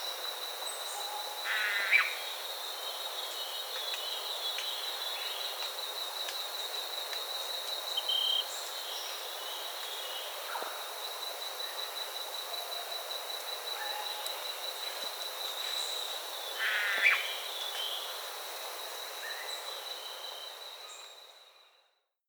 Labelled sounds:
White-crowned Manakin (Pseudopipra pipra)
- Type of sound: song
- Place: Napo: V.Sumaco: 1 km S "Wild Sumaco Lodge", Ecuador
- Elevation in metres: 1500
- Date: 2017-10-12 10:30